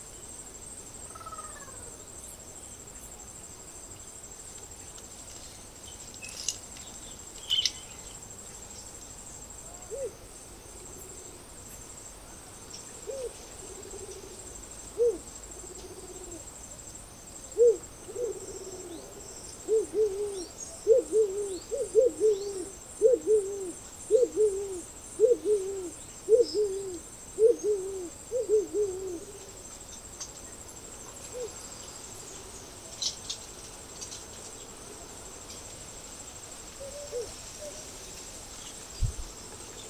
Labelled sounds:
Mourning Collared Dove (Streptopelia decipiens)